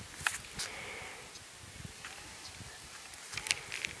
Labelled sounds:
Marmora's Warbler (Curruca sarda)
- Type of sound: call
- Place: Blorenge, Govilon, Monmouthshire, Wales, United Kingdom
- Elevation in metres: 360
- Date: 2010-06-08 15:00
- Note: Recorded using a Sony HDR-CX105 camcorder. Edited using Audacity; normalised, noise removal, high pass filter and low pass filter